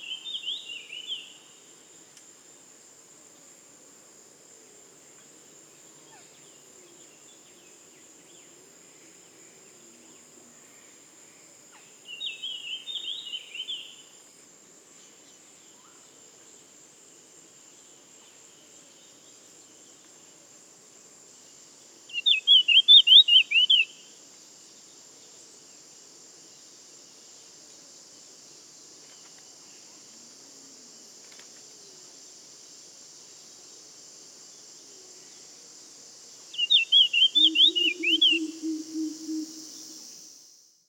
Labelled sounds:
Cream-throated White-eye (Zosterops atriceps)
- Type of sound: song